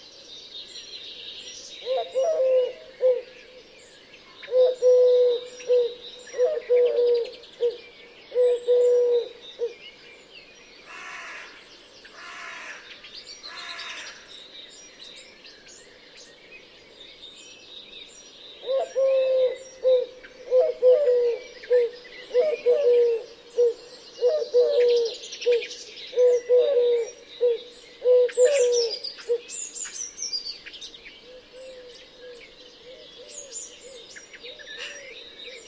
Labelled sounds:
Eurasian Collared Dove (Streptopelia decaocto)
- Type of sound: song